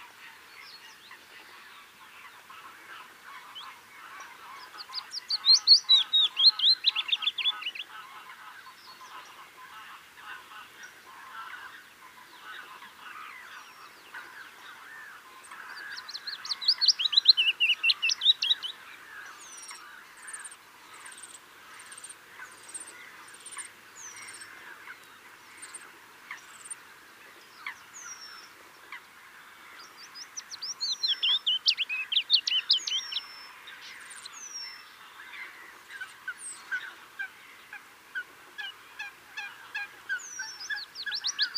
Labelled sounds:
Willow Warbler (Phylloscopus trochilus)
- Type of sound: song